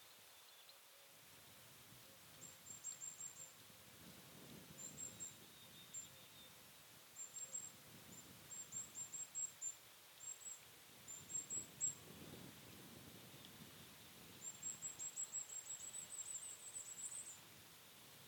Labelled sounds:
Common Firecrest (Regulus ignicapilla)